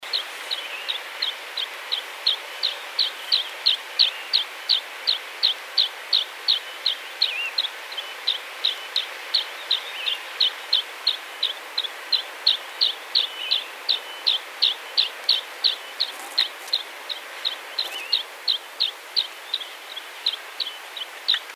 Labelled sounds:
Alpine Accentor (Prunella collaris)
- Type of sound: call
- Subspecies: fennelli
- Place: Xiulin Township (Wulung), Hualien County, Taiwan
- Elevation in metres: 3300
- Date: 2014-05-07 11:08